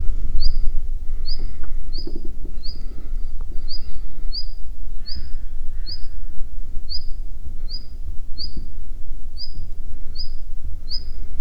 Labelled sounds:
Red-flanked Bluetail (Tarsiger cyanurus)
- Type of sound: call
- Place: Bogdain Khid, Bayanzu'rx, Ulaanbaatar, Mongolia
- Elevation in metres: 1800
- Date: 2023-05-21 17:40